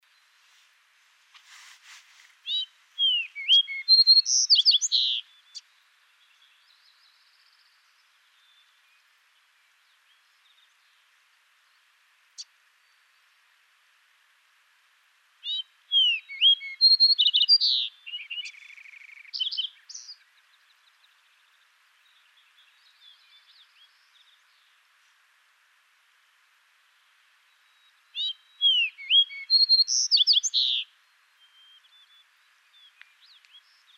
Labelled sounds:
Slate-colored Fox Sparrow (Passerella schistacea)
- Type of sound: song
- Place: Jasper National Park, Division No. 15, Alberta, Canada
- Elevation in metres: 2000
- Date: 2014-06-11 06:28
- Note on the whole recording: Individual No 1, 2nd recording; borderline with subsp. altivagans, but birds I saw in Jasper and Banff emphatically look like schistacea